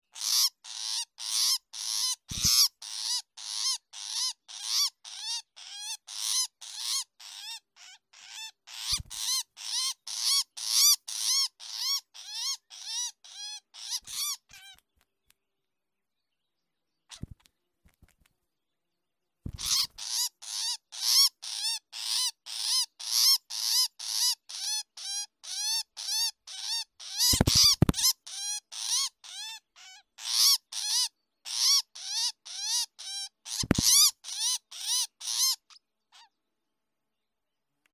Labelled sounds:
Red-backed Shrike (Lanius collurio)
- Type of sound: alarm call
- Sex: male
- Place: Neretas pagasts, Nereta Municipality, Latvia
- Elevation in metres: 100
- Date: 2016-05-28 11:00